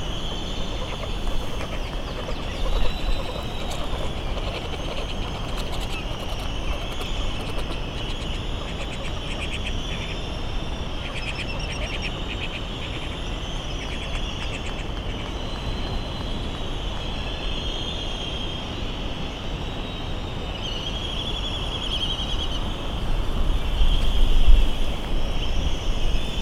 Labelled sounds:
Laysan Duck (Anas laysanensis)
- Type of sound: call